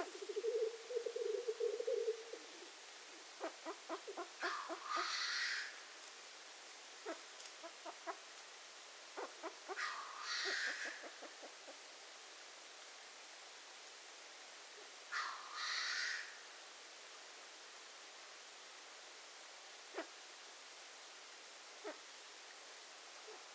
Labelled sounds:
Black Grouse (Lyrurus tetrix)